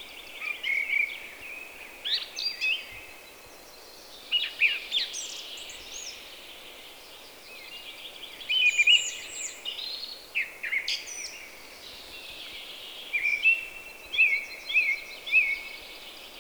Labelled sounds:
Song Thrush (Turdus philomelos)
- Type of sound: song